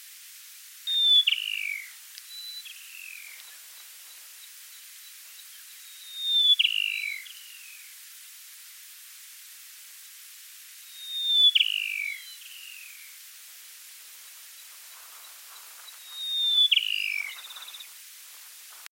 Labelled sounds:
African Rock Pipit (Anthus crenatus)
- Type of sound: call
- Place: Cradock, Stormberg District, Eastern Cape, South Africa
- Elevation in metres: 1200
- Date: 2015-10-26 14:00
- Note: Bird seen calling from a prominent rock overlooking a large valley